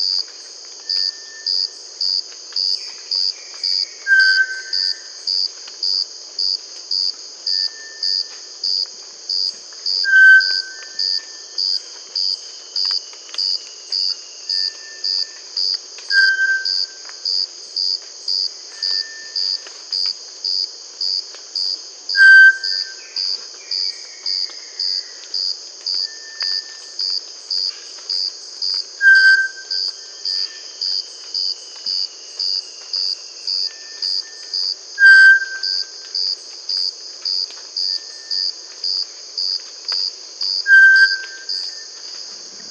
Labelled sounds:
Cinereous Tinamou (Crypturellus cinereus)
- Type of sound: advertising cll